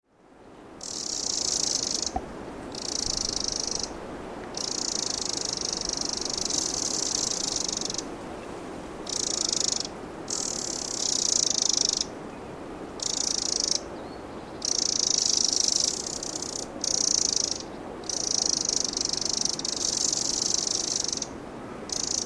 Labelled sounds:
Eurasian Wren (Troglodytes troglodytes)
- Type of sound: alarm call
- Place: Lagoíña do Carreirón, Illa de Arousa, Pontevedra, Galicia, Spain
- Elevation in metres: 10
- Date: 2021-08-23 09:30
- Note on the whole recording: Nervous rattle of two wrens among the gorse